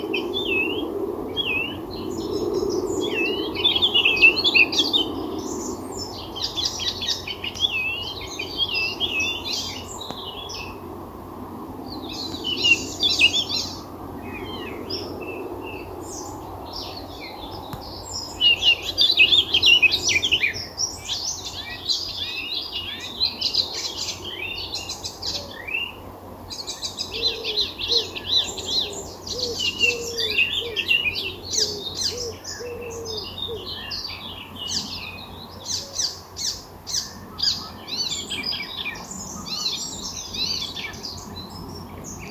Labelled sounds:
Icterine Warbler (Hippolais icterina)
- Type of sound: song
- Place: Hagenbroek, Lier, Flanders, Belgium
- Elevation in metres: 10
- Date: 2022-05-06